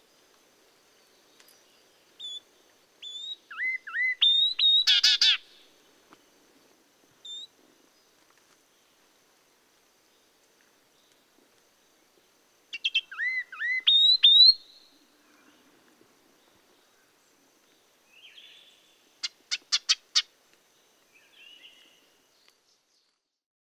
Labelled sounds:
Mountain Yellow Warbler (Iduna similis)